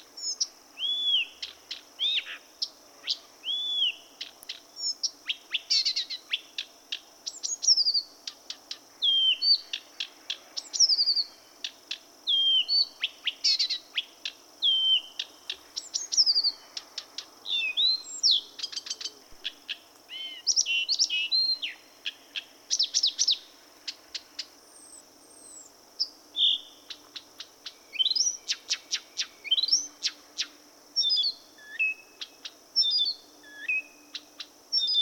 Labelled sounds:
Blyth's Reed Warbler (Acrocephalus dumetorum)